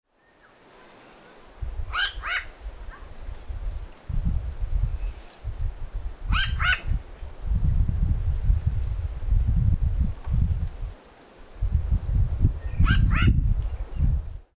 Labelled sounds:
New Caledonian Crow (Corvus moneduloides)
- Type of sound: call
- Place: Koulnoué Camping, Hienghène, Province Nord, France
- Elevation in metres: 10
- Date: 2012-07-13 07:00
- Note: Calls from a foraging bird